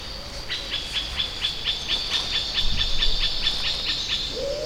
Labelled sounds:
Middle Spotted Woodpecker (Dendrocoptes medius)
- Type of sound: call
- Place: Arrondissement de Parthenay (near Ménigoute), Deux-Sèvres, Nouvelle-Aquitaine, France
- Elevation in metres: 150
- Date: 2023-06-15 20:00
- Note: Not edited sound recording